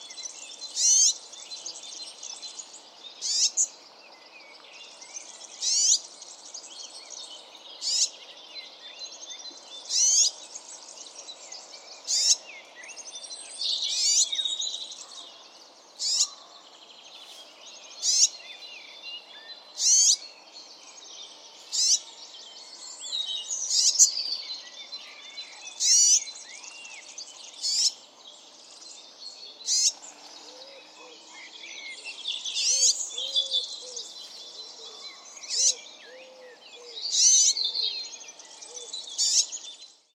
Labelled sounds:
European Serin (Serinus serinus)